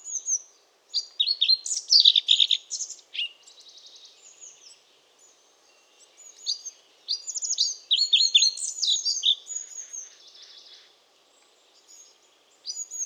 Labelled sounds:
European Pied Flycatcher (Ficedula hypoleuca)